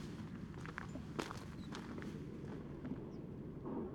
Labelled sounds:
Temminck's Lark (Eremophila bilopha)
- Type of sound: call
- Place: Rumah, Riyadh Province, Saudi Arabia
- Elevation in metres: 700
- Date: 2022-12-07 10:30
- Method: in the hand